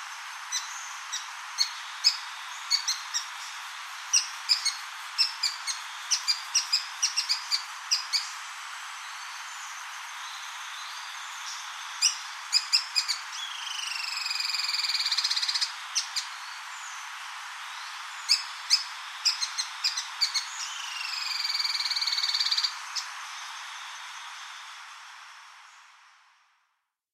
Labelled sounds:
White-throated Spadebill (Platyrinchus mystaceus)